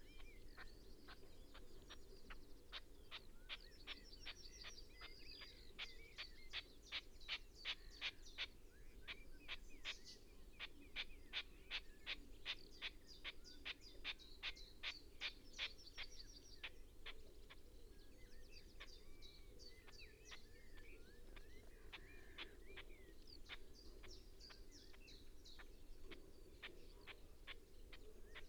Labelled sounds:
Red-legged Partridge (Alectoris rufa)
- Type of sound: call